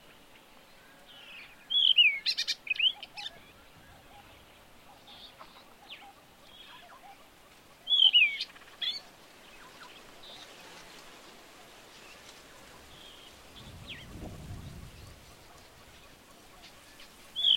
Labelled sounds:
Rufous-tailed Scrub Robin (Cercotrichas galactotes)
- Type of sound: song